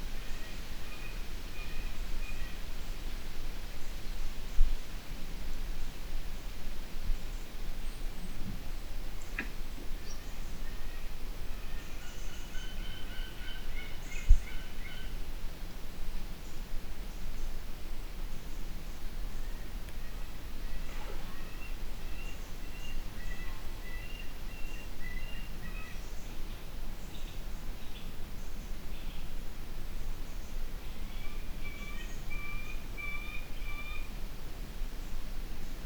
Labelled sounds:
White-tailed Eagle (Haliaeetus albicilla)
- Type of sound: call